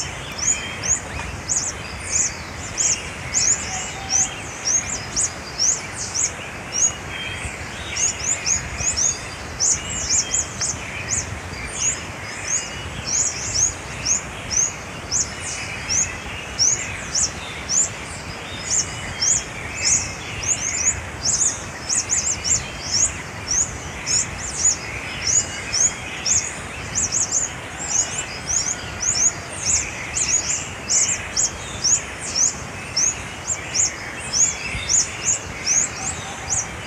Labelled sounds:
Rufous-chested Tanager (Thlypopsis ornata)
- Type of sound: group chatter